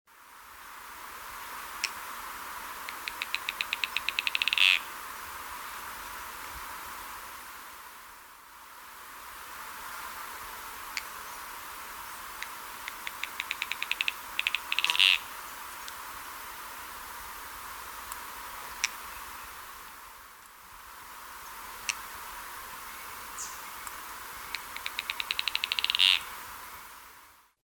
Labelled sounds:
Chestnut-crested Cotinga (Ampelion rufaxilla)
- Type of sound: song
- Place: Zamora-Chinchipe: Tapichalaca reserve, Quebrada Honda, Ecuador
- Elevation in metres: 2400